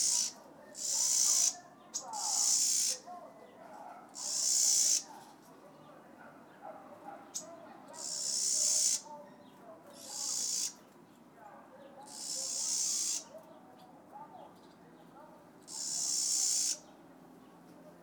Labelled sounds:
Bewick's Wren (Thryomanes bewickii)